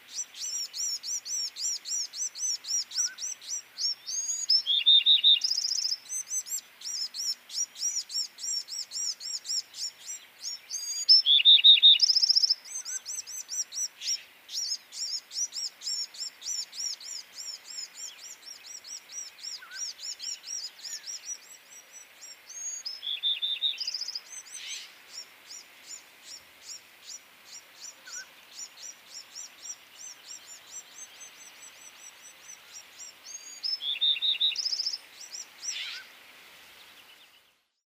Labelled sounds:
Bewick's Wren (Thryomanes bewickii)